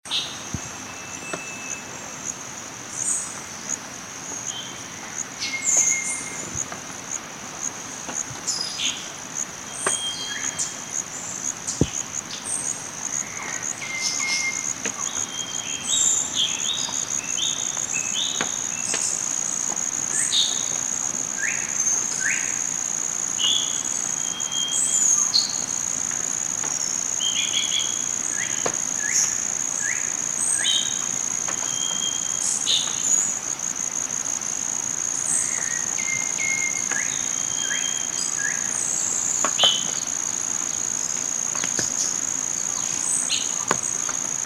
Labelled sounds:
Makira Thrush (Zoothera margaretae)
- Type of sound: song
- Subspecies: margaretae
- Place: lower Baranaigasi Ridge, Makira, Solomon Islands
- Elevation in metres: 350
- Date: 2006-12-08 07:00
- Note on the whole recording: Not seen. Tape ref. A 50-82